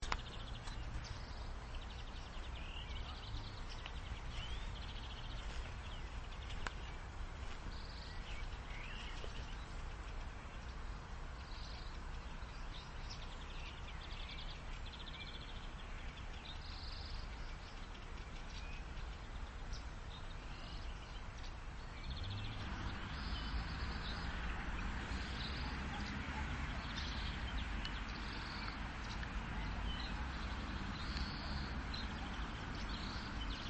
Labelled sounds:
European Greenfinch (Chloris chloris)
- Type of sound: song
- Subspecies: chloris
- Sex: male
- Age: adult
- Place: Gmina Kęty (near Kęty), Powiat oświęcimski, Małopolskie, Poland
- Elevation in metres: 280
- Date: 2021-05-18 19:30